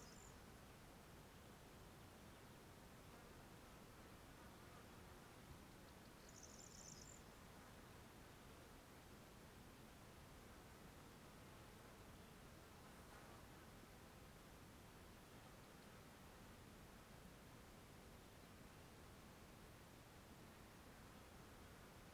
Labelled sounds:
Corn Bunting (Emberiza calandra)
- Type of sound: song